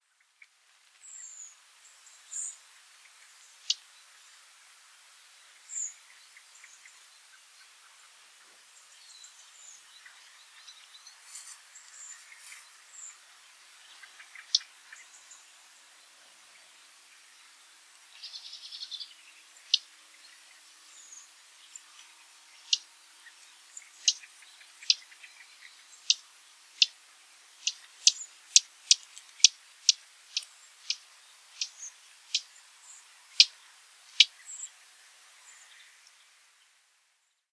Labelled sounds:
Dusky Warbler (Phylloscopus fuscatus)
- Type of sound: call
- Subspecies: fuscatus
- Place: Vijver van Jochems, Texel, Netherlands
- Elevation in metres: 0
- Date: 2013-10-16 14:00